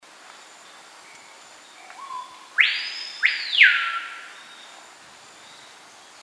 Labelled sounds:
Screaming Piha (Lipaugus vociferans)
- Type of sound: song
- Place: Ribeirão Ronca Água, Estação Veracel, Santa Cruz Cabrália, Bahia, Brazil
- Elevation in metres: 85
- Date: 2004-02-08 14:14
- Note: DCB 468-18d